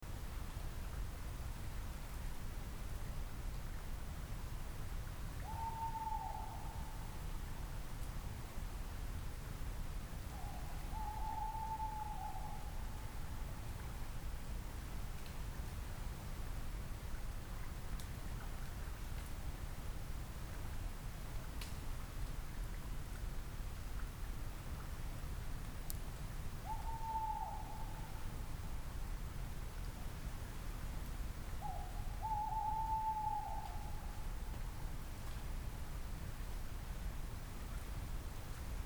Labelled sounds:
Tawny Owl (Strix aluco)
- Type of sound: song
- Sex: male
- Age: adult
- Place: Plavecké Podhradie, Malacky District, Bratislava Region, Slovakia
- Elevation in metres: 440
- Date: 2018-05-07
- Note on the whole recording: old forest with predominantly lime trees, no editing